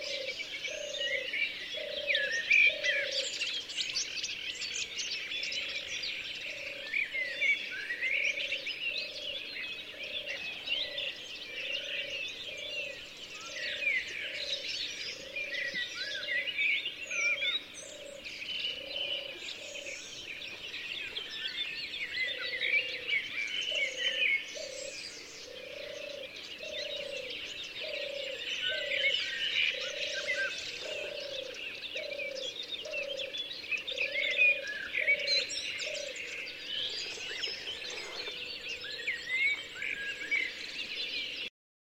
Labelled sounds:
European Turtle Dove (Streptopelia turtur)
- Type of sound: song